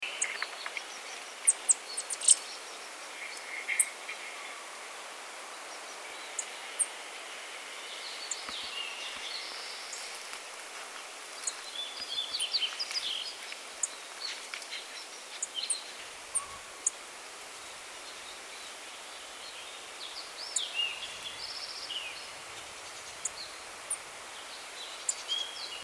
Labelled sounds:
Chipping Sparrow (Spizella passerina)
- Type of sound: call
- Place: Mt Pinos, Ventura County, California, United States
- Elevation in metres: 2700
- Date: 2015-05-05 16:25